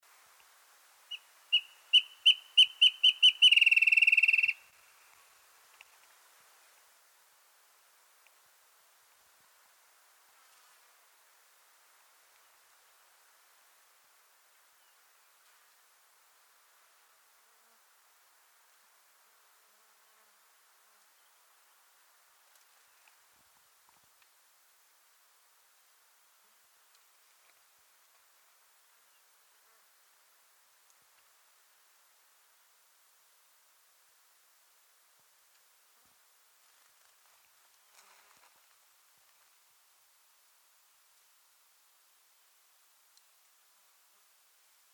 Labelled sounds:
Wrentit (Chamaea fasciata)
- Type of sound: song
- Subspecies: henshawi
- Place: Olancha Pass Trail, Inyo, California, United States
- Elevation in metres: 2300
- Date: 1995-05-19